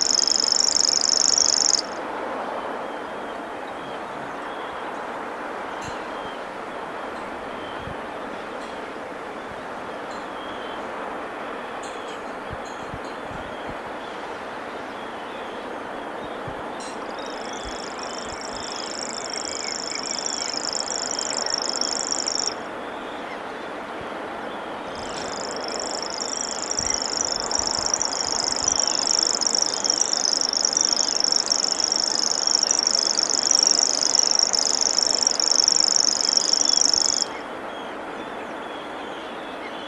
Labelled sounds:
Common Grasshopper Warbler (Locustella naevia)
- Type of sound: song